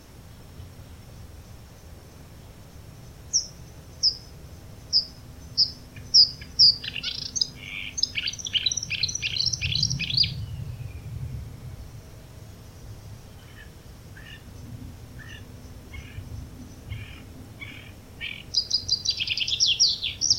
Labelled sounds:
Marsh Warbler (Acrocephalus palustris)
- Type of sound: song